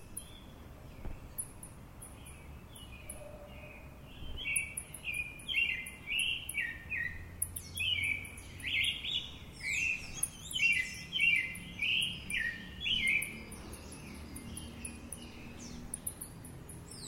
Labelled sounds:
Black-billed Thrush (Turdus ignobilis)
- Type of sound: dawn song